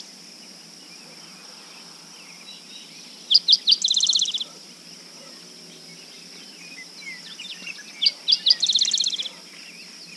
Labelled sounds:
Spotted Towhee (Pipilo maculatus)
- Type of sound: song